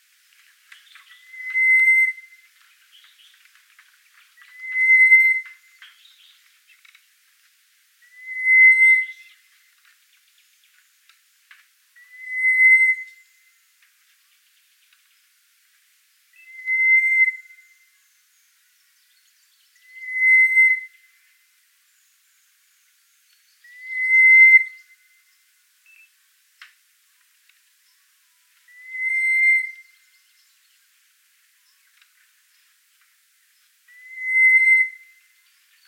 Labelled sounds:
Hook-billed Vanga (Vanga curvirostris)
- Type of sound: call